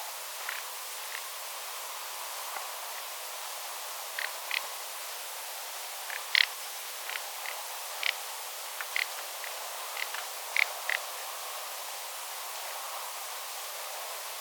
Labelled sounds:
Little Bustard (Tetrax tetrax)
- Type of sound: song